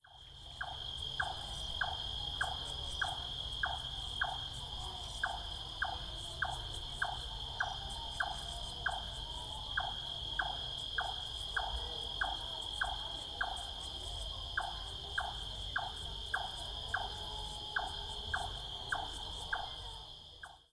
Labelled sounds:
Large-tailed Nightjar (Caprimulgus macrurus)
- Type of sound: song
- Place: Hideaway Bay, Whitsunday Regional, Queensland, Australia
- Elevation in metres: 20
- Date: 2017-08-05 22:30
- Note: Used high pass filter